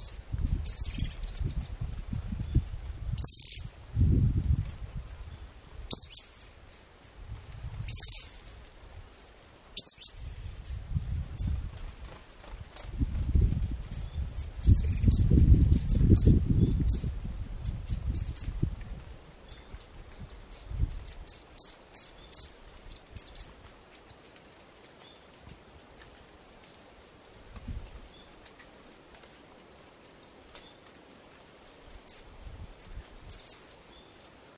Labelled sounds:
Agile Tit-Tyrant (Uromyias agilis)